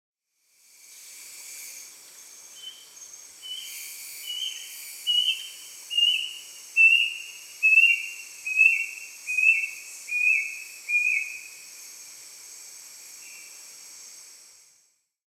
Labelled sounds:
Brush Cuckoo (Cacomantis variolosus)
- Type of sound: song
- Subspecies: infaustus
- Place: near Malagufuk, Klasow Valley, Sorong, Papua Barat, Indonesia
- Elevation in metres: 100
- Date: 2019-08-21 09:30